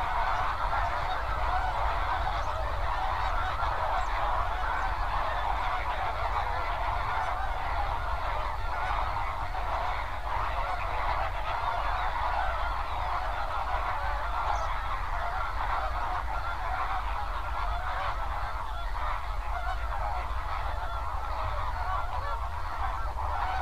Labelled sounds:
Greater Flamingo (Phoenicopterus roseus)